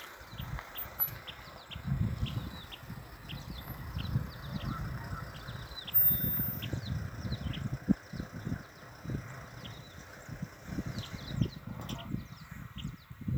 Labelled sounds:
Kittlitz's Plover (Charadrius pecuarius)
- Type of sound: call
- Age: adult
- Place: Entonet (near Ol Tukai), Loitokitok, Kajiado County, Kenya
- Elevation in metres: 1200
- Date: 2023-06-18 07:30